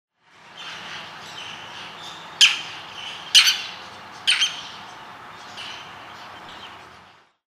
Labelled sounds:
Roseate Tern (Sterna dougallii)
- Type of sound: flight call
- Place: Marathon, Monroe, Florida, United States
- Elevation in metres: 0
- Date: 2014-05-25 06:33
- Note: flight around building where I presume they nest